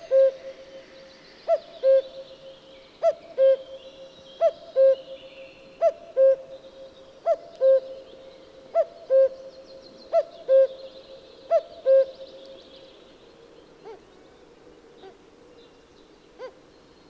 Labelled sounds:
Common Cuckoo (Cuculus canorus)